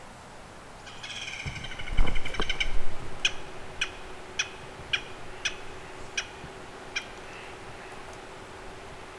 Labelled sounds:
Japanese Green Woodpecker (Picus awokera)
- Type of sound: call
- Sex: male
- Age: adult
- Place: 空庭 CAMP SITE (near Suzaka), Nagano, Japan
- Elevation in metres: 1400
- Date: 2023-10-23 07:30